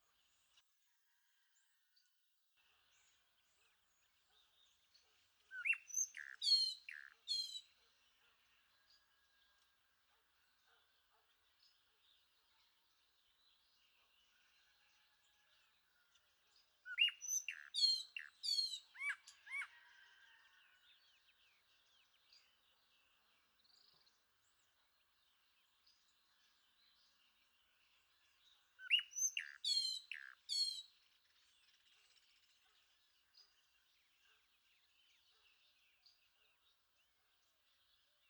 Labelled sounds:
Blue Mockingbird (Melanotis caerulescens)
- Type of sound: song